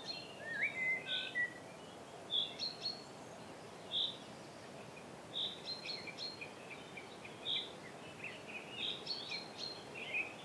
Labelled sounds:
Common Chaffinch (Fringilla coelebs)
- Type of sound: call